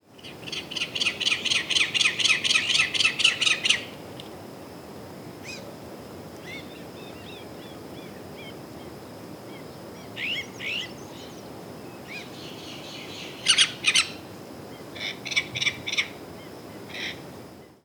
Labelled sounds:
Great Spotted Cuckoo (Clamator glandarius)
- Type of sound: song
- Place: Lagoa da Aldeia Nova, Vila Real de Santo António, Faro, Portugal
- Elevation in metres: 0
- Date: 2021-03-29 17:51